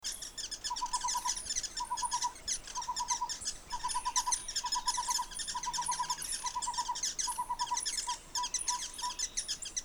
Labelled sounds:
Costa Rican Pygmy Owl (Glaucidium costaricanum)
- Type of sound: song
- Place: Parque Nacional Tapanti, La Esperanza entrance, Cartago, Costa Rica
- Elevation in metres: 2700
- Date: 2011-02-09 08:10
- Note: agitated song in response to playback